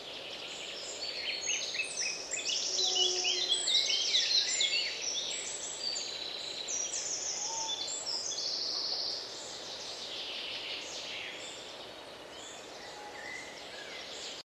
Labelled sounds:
Eurasian Wren (Troglodytes troglodytes)
- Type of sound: song